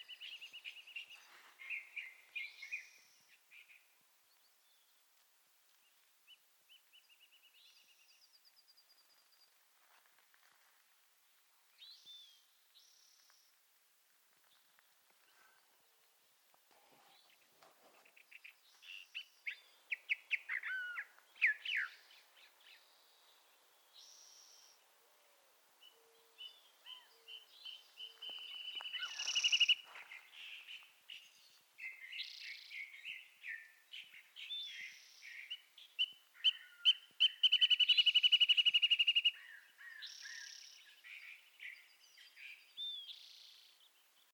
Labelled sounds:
Wrentit (Chamaea fasciata)
- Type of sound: song